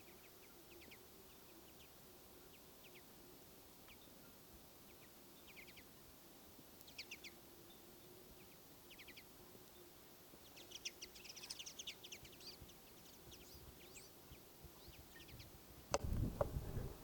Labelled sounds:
Twite (Linaria flavirostris)
- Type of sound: call